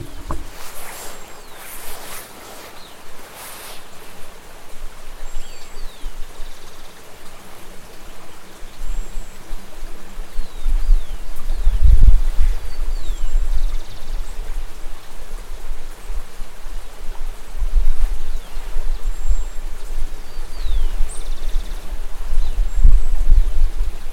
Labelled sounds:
Barred Fruiteater (Pipreola arcuata)
- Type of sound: song
- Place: Reserva Guaquira, Vereda Pueblo Nuevo, Ubaque, Cundinamarca, Colombia
- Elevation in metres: 2900
- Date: 2017-03-19 08:00
- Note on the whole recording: One individual was heard on forest interior on high andean forest. Recording distance was 10 meters